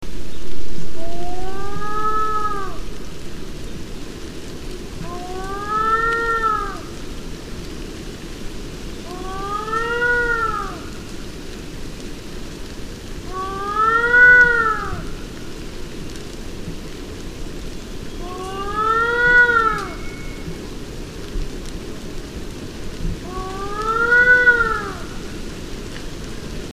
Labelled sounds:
Satyr Tragopan (Tragopan satyra)
- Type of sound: song
- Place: Yingkiong, Arunachal Pradesh, India
- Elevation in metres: 2500
- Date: 2006-03-25